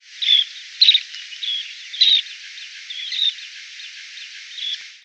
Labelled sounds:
Dunlin (Calidris alpina)
- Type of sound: alarm call, flight call
- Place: Momas, Pyrénées-Atlantiques, Aquitaine, France
- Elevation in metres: 150
- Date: 2013-09-09 12:30
- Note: Alert call of 5 birds while flying away in front of me